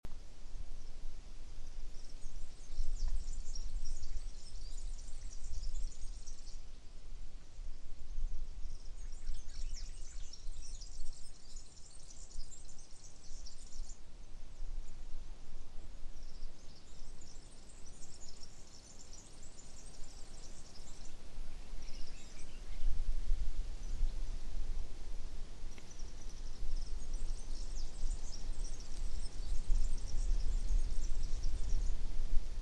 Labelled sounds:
European Serin (Serinus serinus)
- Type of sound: song
- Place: Oued Massa, Morocco
- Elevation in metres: 20
- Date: 2017-03-15 12:30